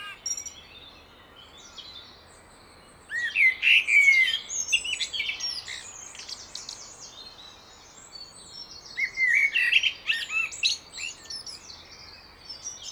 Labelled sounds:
Common Blackbird (Turdus merula)